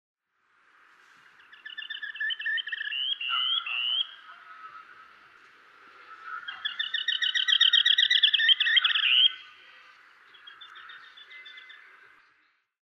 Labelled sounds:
Least Sandpiper (Calidris minutilla)
- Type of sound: song
- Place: Nome, Nome, Alaska, United States
- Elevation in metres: 10
- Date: 2016-05-30 23:00